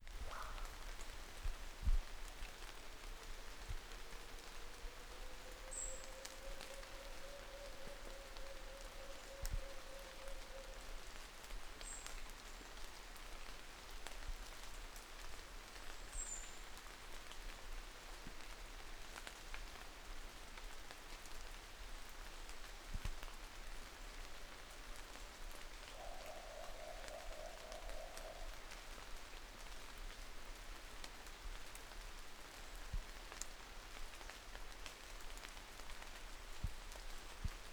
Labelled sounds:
Black-throated Huet-huet (Pteroptochos tarnii)
- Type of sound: begging call, call, song
- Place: Parque Nacional Alerce Andino - Sendero a Lago Sargazo - RDLL, Chile
- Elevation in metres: 420
- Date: 2016-05-29 11:00
- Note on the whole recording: Over 1500Hz is (Black-throated Huet-Huet) Pteroptochos tarsi Between 2000 Hz -45000 is Chucao Tapaculo (Schelorchilus rubecula) Between 7000Hz and 950Hz are Green-back Firecrown(Sephanoides sephanoides) and Thorn-tailed Rayadito (Aphrastura spinicauda)